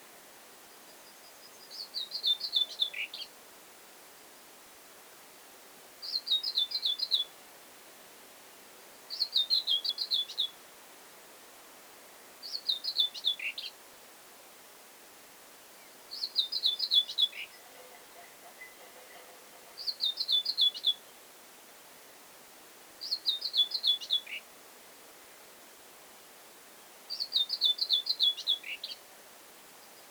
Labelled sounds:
Common Whitethroat (Curruca communis)
- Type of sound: song